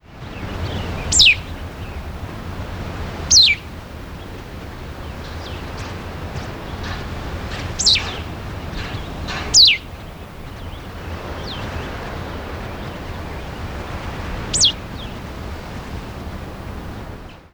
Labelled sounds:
White-browed Laughingthrush (Pterorhinus sannio)
- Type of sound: call
- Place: Hong Kong, Tai Po Kau, New Territories, China
- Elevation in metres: 160
- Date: 1991-04-04